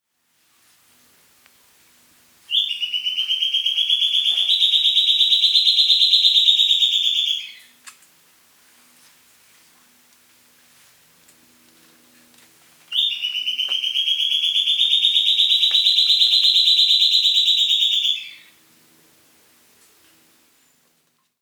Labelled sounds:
Silvered Antbird (Sclateria naevia)
- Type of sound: song
- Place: Crique Trois-Rois, French Guiana
- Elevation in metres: 10
- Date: 2020-06-24 10:00